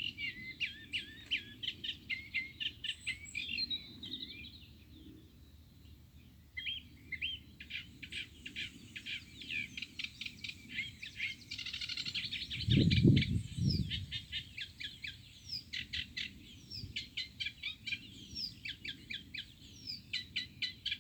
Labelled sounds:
Eurasian Reed Warbler (Acrocephalus scirpaceus)